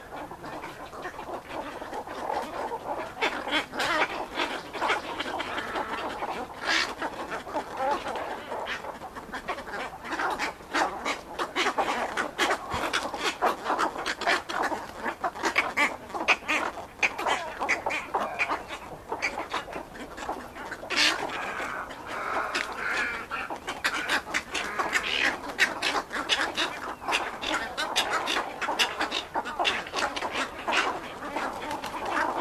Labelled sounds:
Western Cattle Egret (Bubulcus ibis)
- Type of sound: call
- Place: La Puebla del Río, Sevilla, Andalucía, Spain
- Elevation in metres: 10
- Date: 2016-02-07 18:30